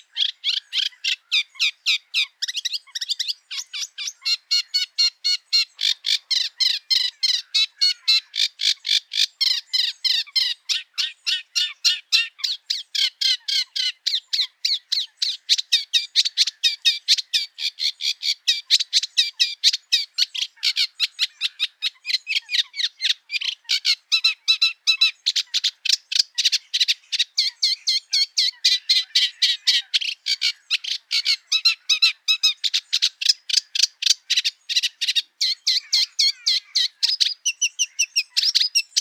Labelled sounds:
Eurasian Reed Warbler (Acrocephalus scirpaceus)
- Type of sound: song